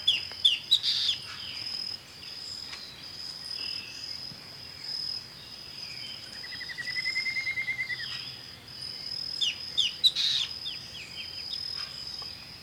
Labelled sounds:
Santa Marta Antbird (Drymophila hellmayri)
- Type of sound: song